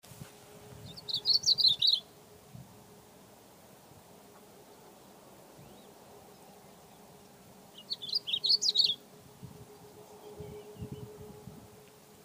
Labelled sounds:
Yellow-bellied Eremomela (Eremomela icteropygialis)
- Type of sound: song
- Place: Rosso, Trarza, Mauritania
- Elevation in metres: 10
- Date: 2015-01-15 09:00